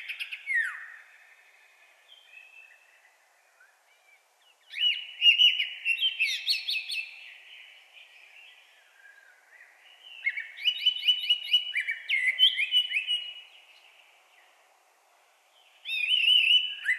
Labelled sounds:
Chinese Blackbird (Turdus mandarinus)